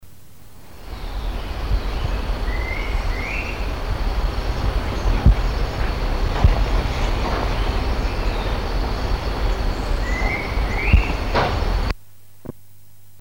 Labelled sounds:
Santa Marta Antpitta (Grallaria bangsi)
- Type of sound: song
- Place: Los Refugios, Vereda San Lorenzo, Santa Marta, Magdalena, Colombia
- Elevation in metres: 1900
- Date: 2000-11-02